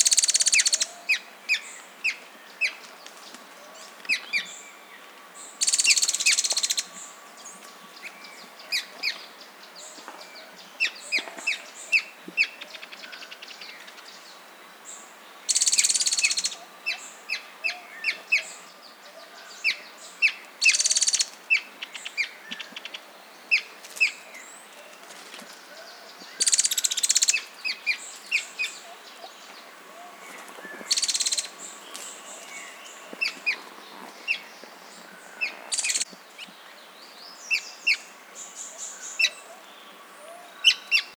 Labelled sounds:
Ferruginous Antbird (Drymophila ferruginea)